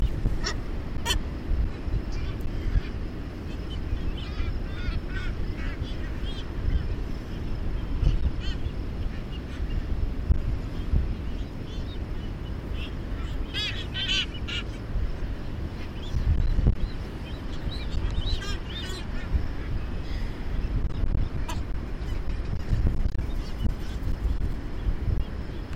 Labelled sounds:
Masked Booby (Sula dactylatra)
- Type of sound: soundscape
- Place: Tromelin Island, France
- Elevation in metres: 10
- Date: 2013-04-21 11:00
- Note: Soundscape from within the breeding colony